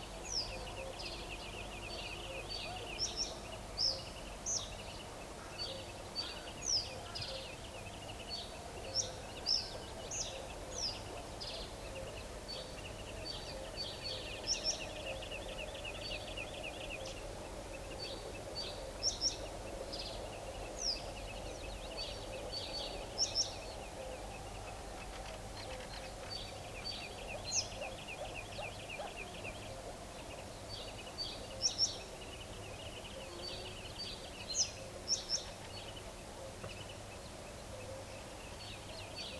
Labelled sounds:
Common Reed Bunting (Emberiza schoeniclus)
- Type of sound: song